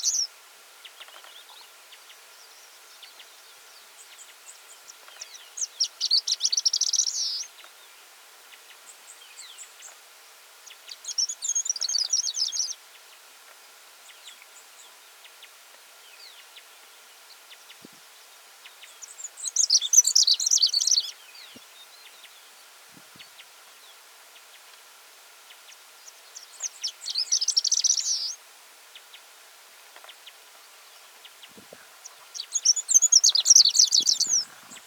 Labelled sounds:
Foxy Lark (Calendulauda alopex)
- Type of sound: song